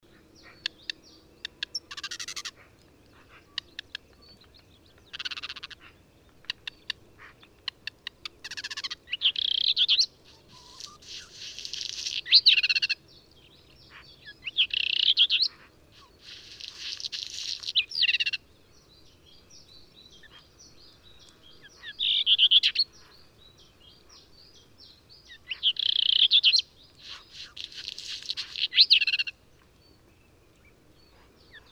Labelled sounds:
Black Redstart (Phoenicurus ochruros)
- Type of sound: call, song
- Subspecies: phoenicuroides
- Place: Kocsu, Kazakhstan
- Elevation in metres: 228
- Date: 2011-04-07 10:30